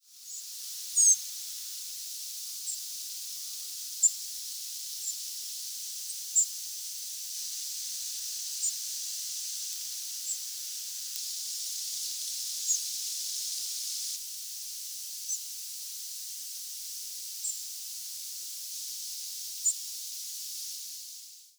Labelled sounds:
European Robin (Erithacus rubecula)
- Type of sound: nocturnal flight call
- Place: Tartu, Tartu City, Tartu maakond, Estonia
- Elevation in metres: 70
- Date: 2020-09-27 23:30